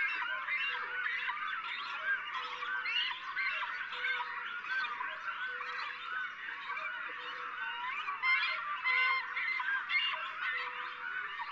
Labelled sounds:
Great Cormorant (Phalacrocorax carbo)